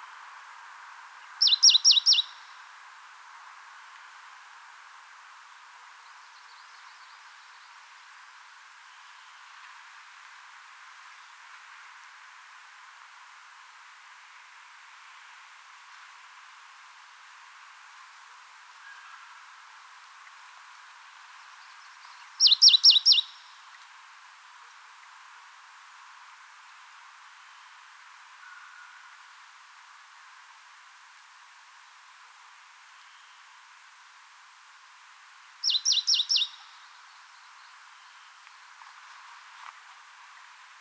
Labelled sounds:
Dusky Warbler (Phylloscopus fuscatus)
- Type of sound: song